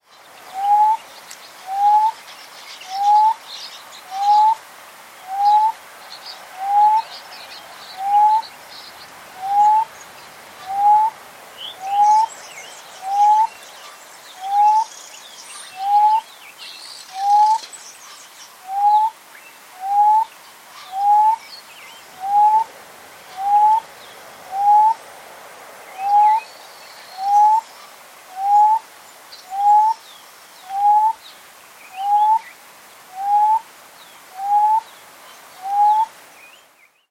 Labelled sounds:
Red-chested Flufftail (Sarothrura rufa)
- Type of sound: song
- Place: Port Alfred, Eastern Cape, South Africa
- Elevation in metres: 0
- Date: 2021-08-22 16:08